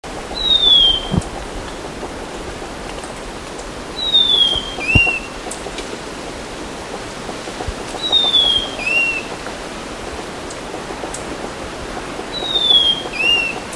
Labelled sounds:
Tepui Vireo (Vireo sclateri)
- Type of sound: song
- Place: Tafelberg, Augustusfalls, Suriname
- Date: 2005-03-29
- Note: First evidence of Tepui Greenlet in Suriname